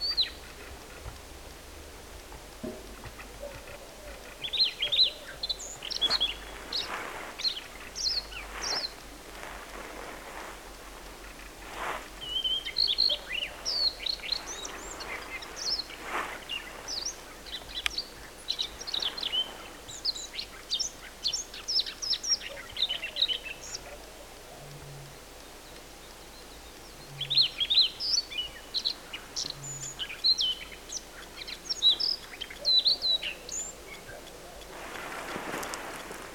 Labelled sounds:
Siberian Rubythroat (Calliope calliope)
- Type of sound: song